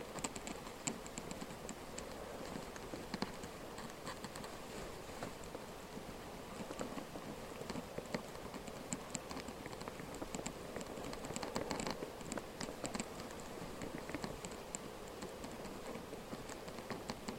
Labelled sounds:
Blakiston's Fish Owl (Bubo blakistoni)
- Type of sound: call